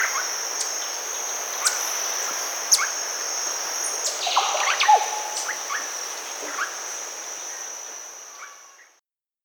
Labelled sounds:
Grey-breasted Sabrewing (Campylopterus largipennis)
- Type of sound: flight call
- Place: Reserva Natural La Isla Escondida, Orito, Putumayo, Colombia
- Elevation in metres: 850
- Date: 2020-12-05 17:00